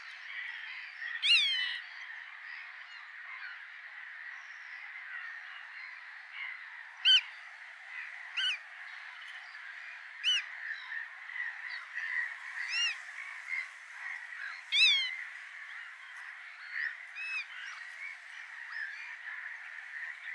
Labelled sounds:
Black-tailed Godwit (Limosa limosa)
- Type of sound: alarm call